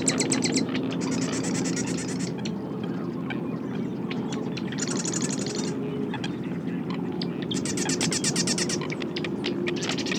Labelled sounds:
Marsh Wren (Cistothorus palustris)
- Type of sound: song